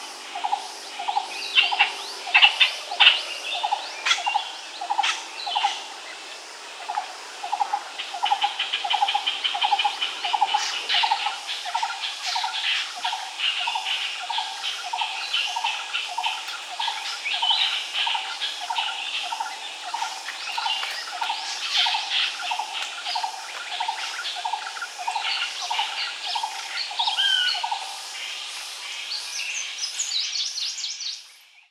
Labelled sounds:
Green-eared Barbet (Psilopogon faiostrictus)
- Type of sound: song
- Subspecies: faiostrictus
- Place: Tambon Hin Tung, Amphoe Mueang Nakhon Nayok, Chang Wat Nakhon Nayok, Thailand
- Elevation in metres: 750
- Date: 2019-03-21 10:30